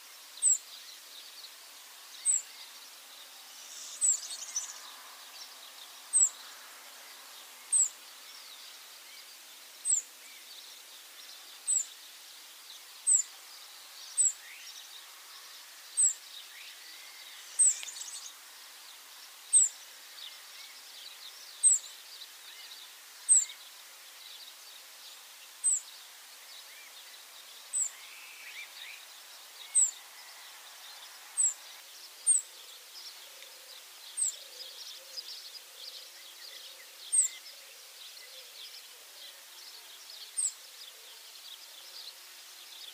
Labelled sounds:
Rock Bunting (Emberiza cia)
- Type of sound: alarm call